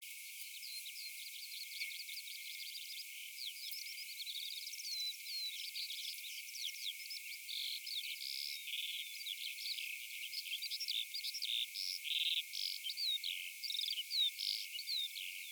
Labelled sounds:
Eurasian Skylark (Alauda arvensis)
- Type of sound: flight call, song
- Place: Cheboksary, gorod Cheboksary, Chuvash Republic, Russian Federation
- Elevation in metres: 150
- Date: 2014-04-01 08:00